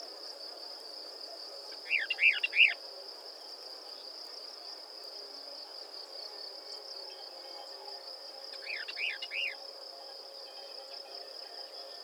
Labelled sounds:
Western Orphean Warbler (Curruca hortensis)
- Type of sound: song
- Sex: male
- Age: adult
- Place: Saint-Christol, Vaucluse, Provence-Alpes-Côte d'Azur, France
- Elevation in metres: 1000
- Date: 2020-05-07 13:00